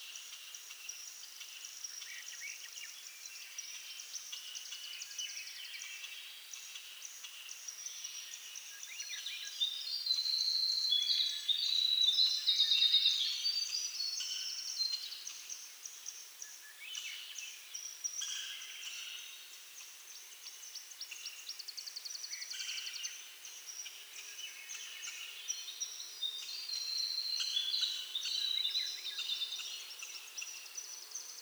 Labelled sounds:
Winter Wren (Troglodytes hiemalis)
- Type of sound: song